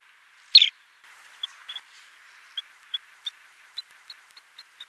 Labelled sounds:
Little Stint (Calidris minuta)
- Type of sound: alarm call, flight call
- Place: Trappola near Principina a Mare, Grosseto, Tuscany, Italy
- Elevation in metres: 0
- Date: 2010-12-10 11:00